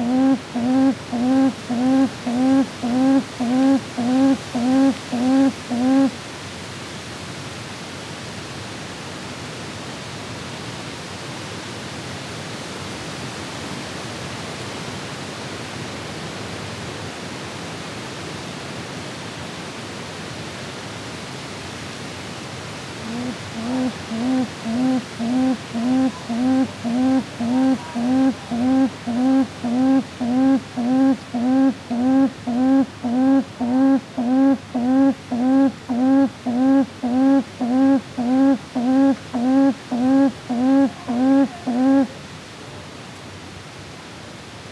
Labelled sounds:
Tawny Frogmouth (Podargus strigoides)
- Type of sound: song